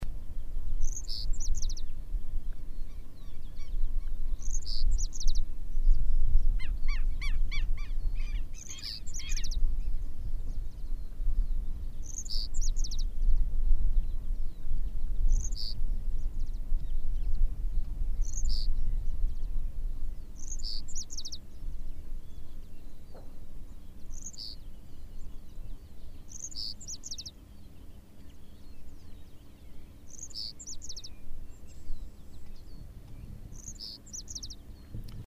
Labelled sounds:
Hellmayr's Pipit (Anthus hellmayri)
- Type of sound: song
- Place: Aeropuerto de Parana, ciudad de Parana, Entre Rios, Argentina
- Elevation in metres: 50
- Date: 2011-12-05